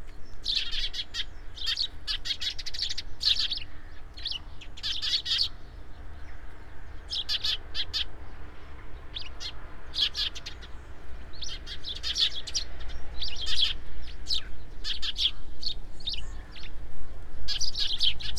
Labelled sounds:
Eurasian Tree Sparrow (Passer montanus)
- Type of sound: call